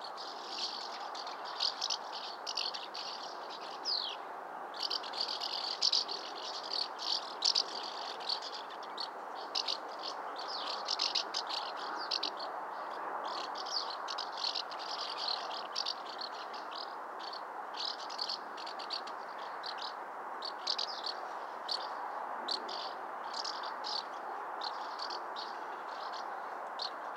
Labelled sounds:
Common House Martin (Delichon urbicum)
- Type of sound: flight call